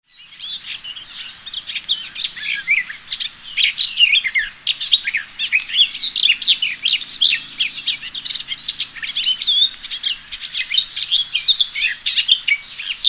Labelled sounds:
Garden Warbler (Sylvia borin)
- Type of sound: song
- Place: Elardus Park, Pretoria, Gauteng, South Africa
- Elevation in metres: 1500
- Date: 2015-10-25 07:30
- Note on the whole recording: Newly arrived migrant singing energetically from about 10 m up in the canopy of a large, overgrown Acacia (Vachellia) in a well wooded suburban garden in Piering Road, Elardus Park. Typically 2-3 singing birds (males?) are present in the garden every summer, from Oct-Mar